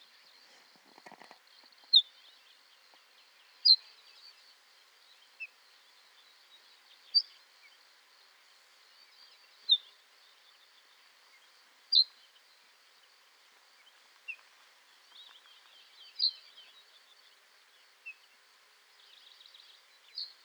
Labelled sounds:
Ortolan Bunting (Emberiza hortulana)